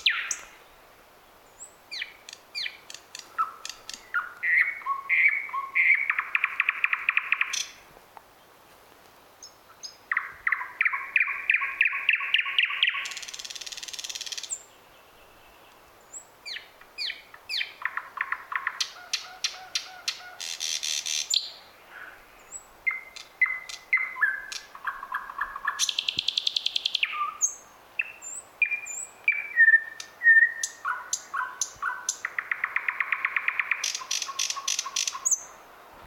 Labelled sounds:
Thrush Nightingale (Luscinia luscinia)
- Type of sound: song